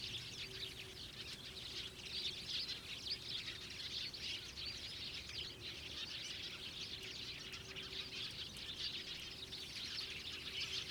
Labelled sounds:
Eurasian Tree Sparrow (Passer montanus)
- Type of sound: call